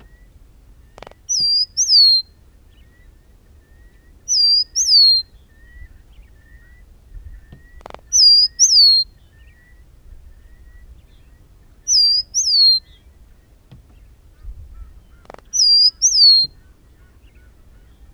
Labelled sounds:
Rufous-naped Lark (Mirafra africana)
- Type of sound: call